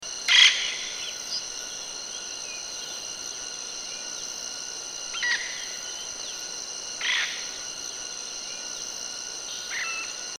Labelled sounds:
Eclectus Parrot (Eclectus roratus)
- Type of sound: flight call
- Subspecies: solomonensis
- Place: Isabel Island - 500m sw of Tiratonga village, Solomon Islands
- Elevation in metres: 550
- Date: 2015-09-22 17:41